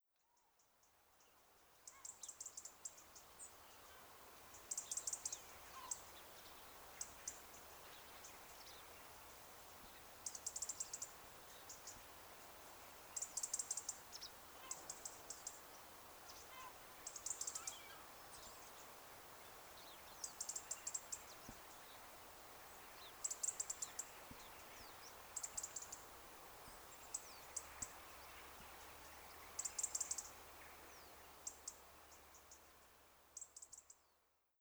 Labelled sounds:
European Robin (Erithacus rubecula)
- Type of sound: call
- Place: Sentina Natural Regional Reserve, San Benedetto del Tronto, AP, Italy
- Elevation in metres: 0
- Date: 2018-11-13 15:00
- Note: Calling from a blackberry bush